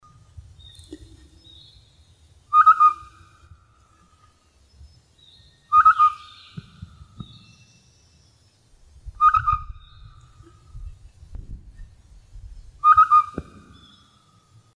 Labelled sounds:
Streak-breasted Scimitar Babbler (Pomatorhinus ruficollis)
- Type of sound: call
- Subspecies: bakeri
- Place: Mawkdok Viewpoint Trail, Duwansing Syiem Bridge, East Khasi Hills, Meghalaya, India
- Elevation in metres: 1900
- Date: 2017-04-16 09:30